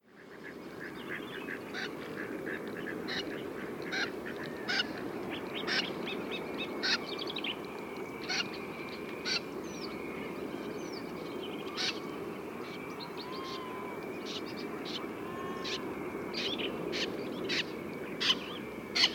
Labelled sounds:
Common Snipe (Gallinago gallinago)
- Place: Tacumshin Lake (East End), County Wexford, Ireland
- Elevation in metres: 0
- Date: 2022-04-19 21:30